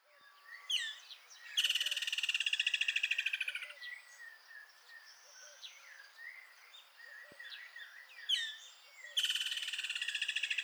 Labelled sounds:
Woodland Kingfisher (Halcyon senegalensis)
- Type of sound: song
- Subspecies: senegalensis
- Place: Palmarin, Fatick, Senegal
- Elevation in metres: 10
- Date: 2017-09-03 16:30